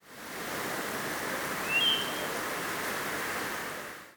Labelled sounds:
Eurasian Stone-curlew (Burhinus oedicnemus)
- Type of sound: flight call, nocturnal flight call
- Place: Luz de Tavira (near Luz (Luz de Tavira)), Tavira, Faro, Portugal
- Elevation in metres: 40
- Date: 2023-02-06 02:16